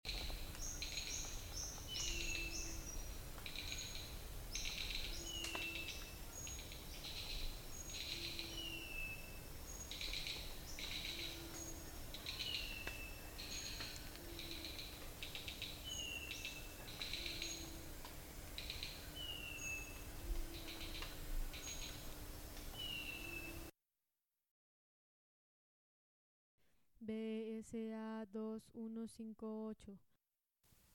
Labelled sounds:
Ruddy Quail-Dove (Geotrygon montana)
- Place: PNN Chiribiquete, sararamano, Colombia
- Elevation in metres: 350
- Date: 2000-01-04